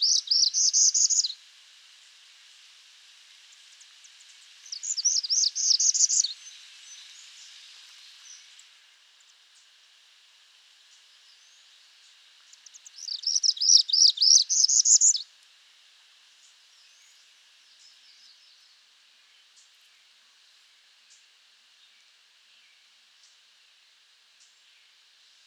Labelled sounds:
Northern Parula (Setophaga americana)
- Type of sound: song